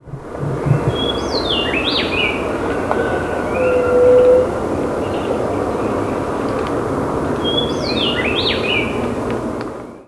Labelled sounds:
Spot-breasted Wren (Pheugopedius maculipectus)
- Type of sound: dawn song, song
- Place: Santuario Bosque de Niebla, Mexico
- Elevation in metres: 1400
- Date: 2016-03-31 06:30